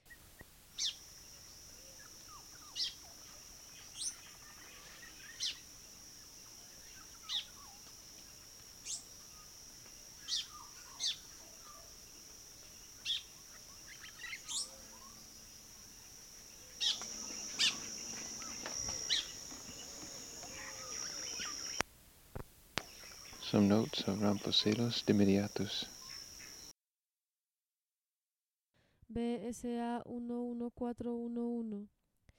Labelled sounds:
Crimson-backed Tanager (Ramphocelus dimidiatus)
- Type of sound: song
- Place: Huila, San Agustin, Colombia
- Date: 1990-12-19